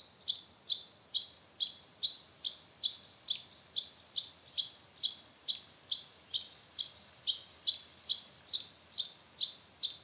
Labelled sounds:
European Pied Flycatcher (Ficedula hypoleuca)
- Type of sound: alarm call